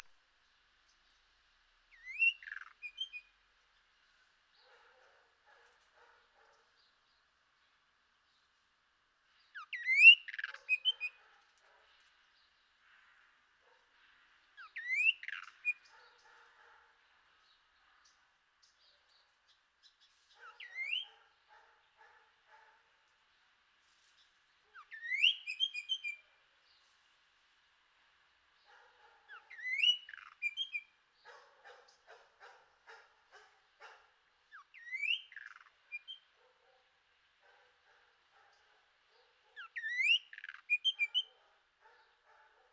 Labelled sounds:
Blue Mockingbird (Melanotis caerulescens)
- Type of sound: song
- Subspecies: caerulescens
- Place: Lomas de Bezares Miguel Hidalgo Mexico city, Mexico
- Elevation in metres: 2500
- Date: 2021-01-26 16:00
- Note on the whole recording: wildtronics mono amplified Tascam Dr05 car passing through